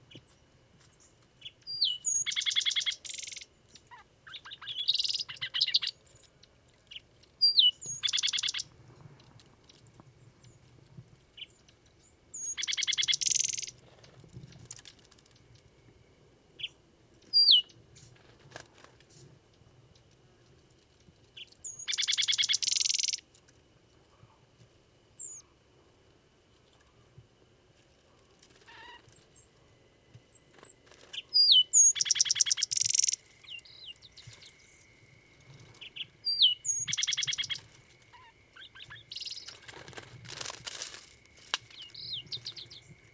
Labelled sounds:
Green-tailed Towhee (Pipilo chlorurus)
- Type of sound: song